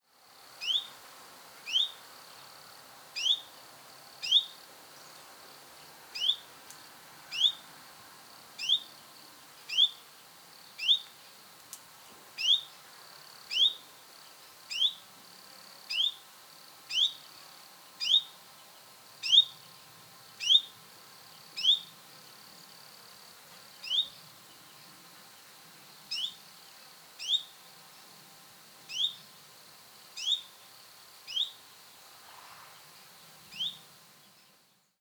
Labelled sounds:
Common Chiffchaff (Phylloscopus collybita)
- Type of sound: alarm call
- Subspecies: collybita
- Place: Marnaves, Tarn, Occitanie, France
- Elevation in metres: 380
- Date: 2017-07-23 18:45